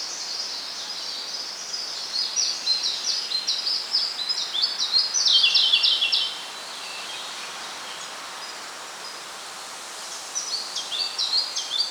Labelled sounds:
Common Chiffchaff (Phylloscopus collybita)
- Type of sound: song